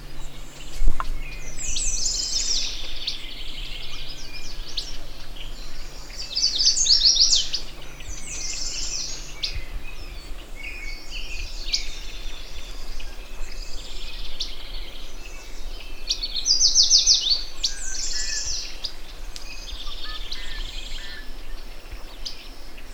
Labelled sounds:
Least Flycatcher (Empidonax minimus)
- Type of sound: call